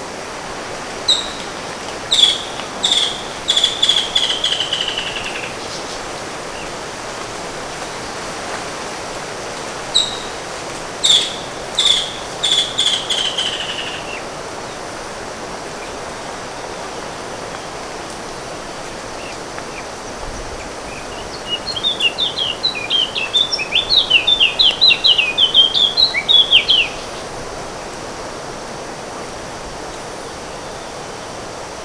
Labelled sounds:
Mangrove Kingfisher (Halcyon senegaloides)
- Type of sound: song